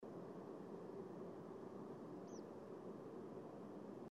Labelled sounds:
Tree Pipit (Anthus trivialis)
- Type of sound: flight call, nocturnal flight call
- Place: Gent, Oost-Vlaanderen, Vlaanderen, Belgium
- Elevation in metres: 10
- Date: 2020-09-21 02:30